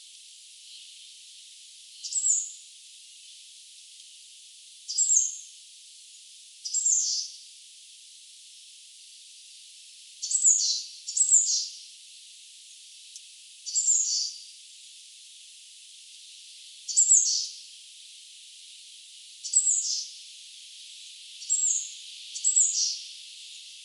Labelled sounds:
Eurasian Blue Tit (Cyanistes caeruleus)
- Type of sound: song